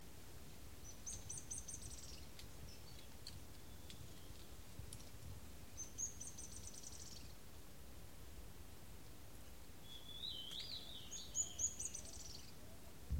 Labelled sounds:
Grey-headed Spinetail (Cranioleuca semicinerea)
- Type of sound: song
- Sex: female, male
- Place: Poções, Bahia, Brazil
- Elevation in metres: 750
- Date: 2017-02-24 9:31